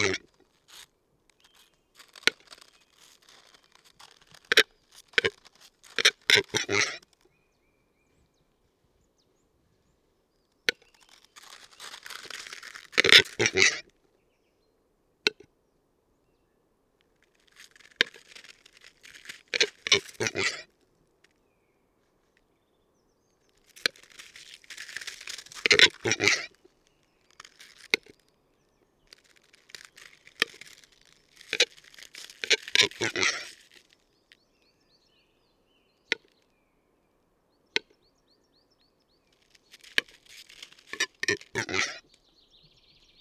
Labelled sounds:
Western Capercaillie (Tetrao urogallus)
- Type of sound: song